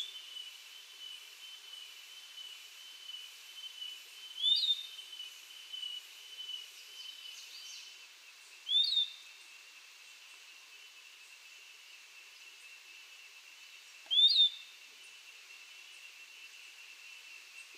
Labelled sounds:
Piratic Flycatcher (Legatus leucophaius)